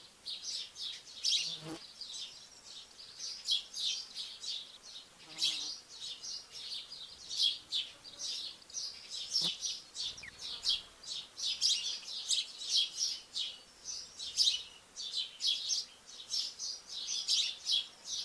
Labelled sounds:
House Sparrow (Passer domesticus)